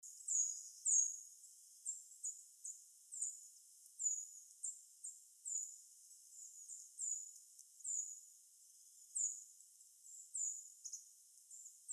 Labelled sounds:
Eurasian Treecreeper (Certhia familiaris)
- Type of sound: call
- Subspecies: macrodactyla
- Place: Oldenzaal, Haagse Bos., Netherlands
- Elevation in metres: 50
- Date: 2012-01-01 13:00